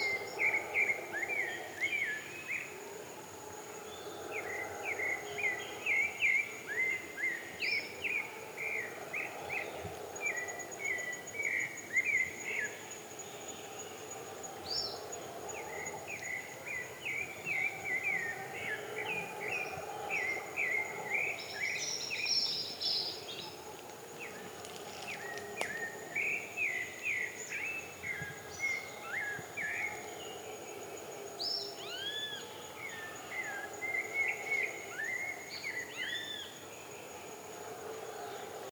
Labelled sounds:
Pale-breasted Thrush (Turdus leucomelas)
- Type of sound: song